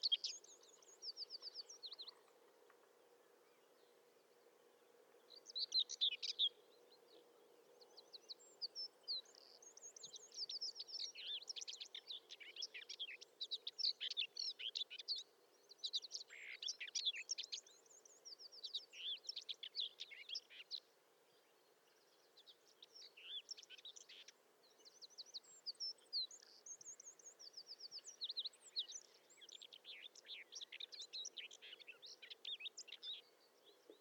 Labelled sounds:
Common Whitethroat (Curruca communis)